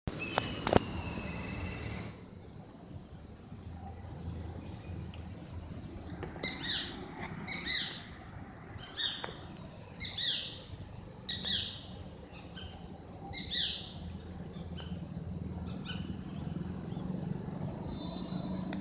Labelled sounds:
Shikra (Accipiter badius)
- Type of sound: call
- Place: Belagavi, Belgaum, Karnataka, India
- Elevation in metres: 800
- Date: 2014-01-11 00:07